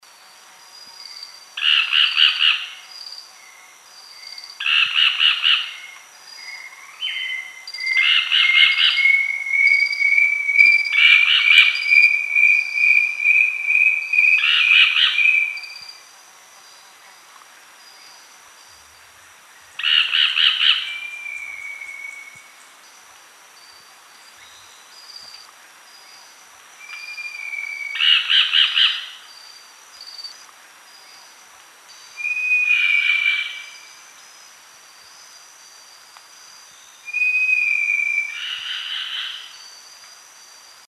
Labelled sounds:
Little Tinamou (Crypturellus soui)
- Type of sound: call, song
- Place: Estação Ecológica de Murici, Murici, Alagoas, Brazil
- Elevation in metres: 580
- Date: 2003-09-24 17:13
- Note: DCB 455-16h